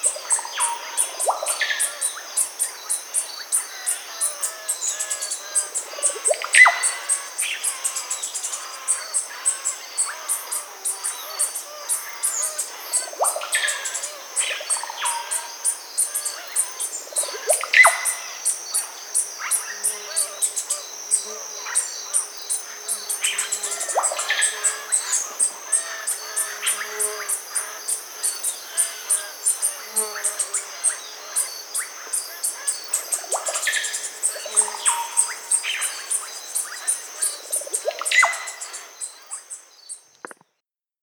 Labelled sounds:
Green-and-gold Tanager (Tangara schrankii)